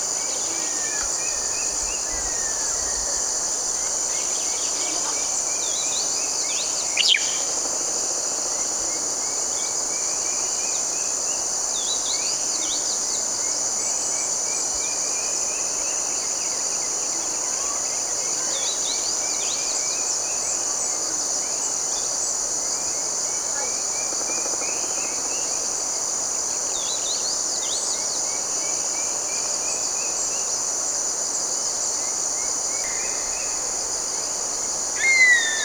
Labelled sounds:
Philippine Eagle (Pithecophaga jefferyi)
- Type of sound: call